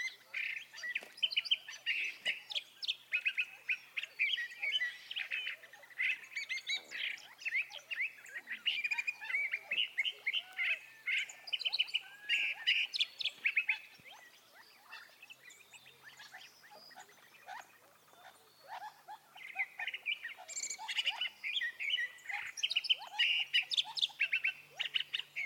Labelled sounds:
Curve-billed Thrasher (Toxostoma curvirostre)
- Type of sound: song